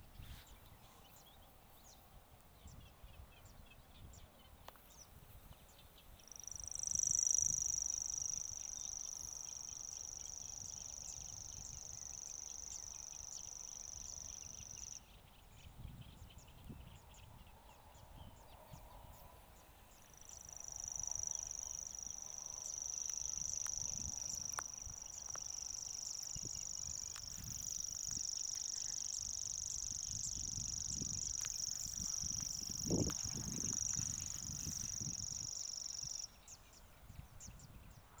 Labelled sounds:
Common Grasshopper Warbler (Locustella naevia)
- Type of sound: call, song
- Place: Salcidos, A Guarda, Pontevedra, Galicia, Spain
- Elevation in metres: 0
- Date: 2023-04-05 10:30